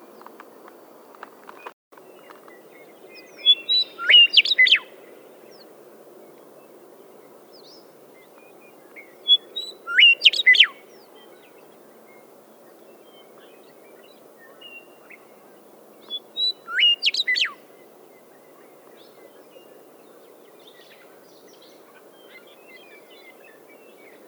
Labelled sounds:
Western Meadowlark (Sturnella neglecta)